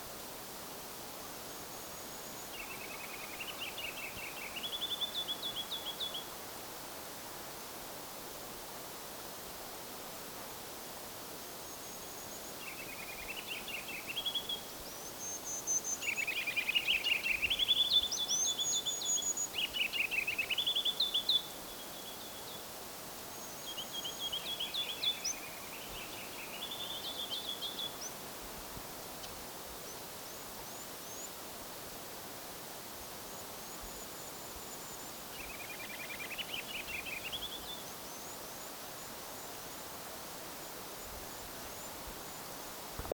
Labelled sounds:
Ruby-crowned Kinglet (Corthylio calendula)
- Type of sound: song